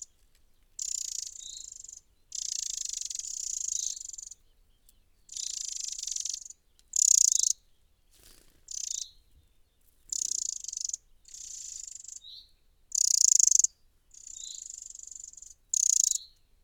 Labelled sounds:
Eurasian Wren (Troglodytes troglodytes)
- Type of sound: call